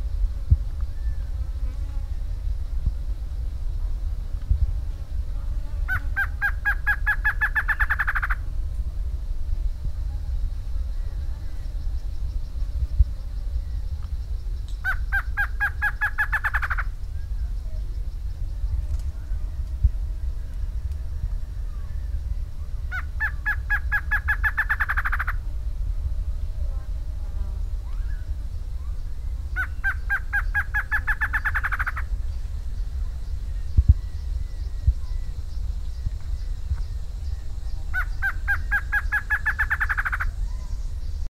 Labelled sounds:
Sooretama Slaty Antshrike (Thamnophilus ambiguus)
- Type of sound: song